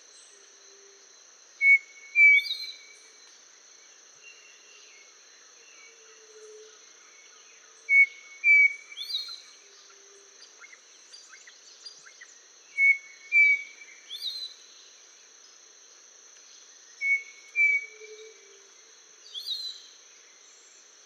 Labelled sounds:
Striped Cuckoo (Tapera naevia)
- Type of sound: song